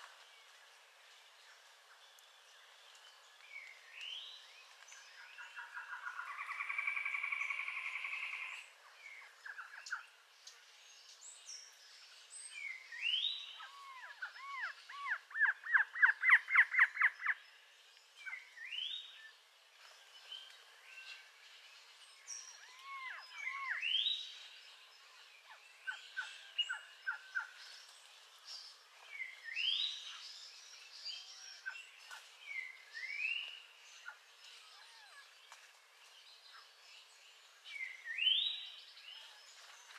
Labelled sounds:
Citreoline Trogon (Trogon citreolus)